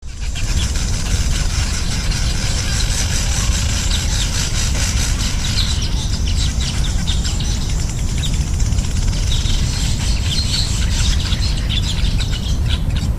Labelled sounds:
Cape Weaver (Ploceus capensis)
- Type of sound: song
- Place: Klein Kranz, Wilderness, Southern Cape., South Africa
- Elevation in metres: 21
- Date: 2011-06-03